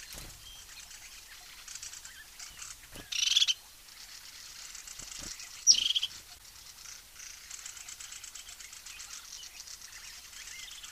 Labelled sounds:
Mistle Thrush (Turdus viscivorus)